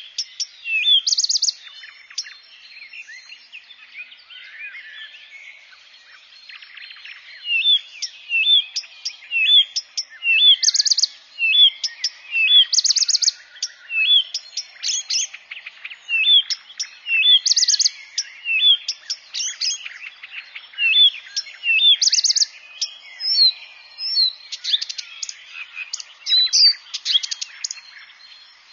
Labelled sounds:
Blyth's Reed Warbler (Acrocephalus dumetorum)